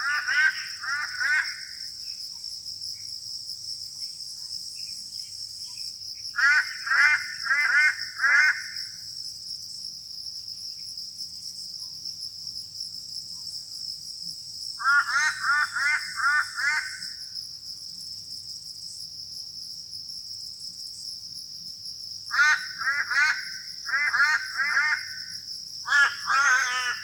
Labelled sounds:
Torresian Crow (Corvus orru)